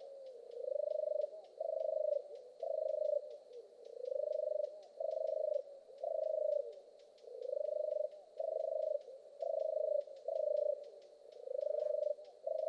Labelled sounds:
European Turtle Dove (Streptopelia turtur)
- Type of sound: song